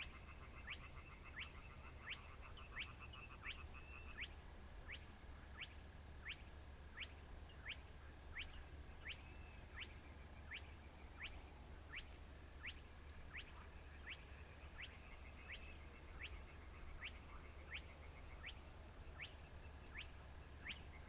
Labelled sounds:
Spotted Crake (Porzana porzana)
- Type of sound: song